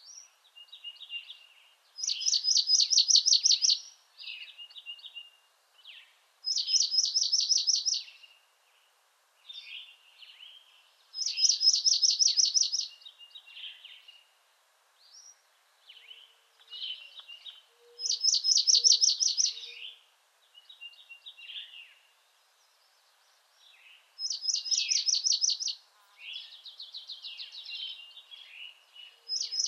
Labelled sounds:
Dark-eyed Junco (Junco hyemalis)
- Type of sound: song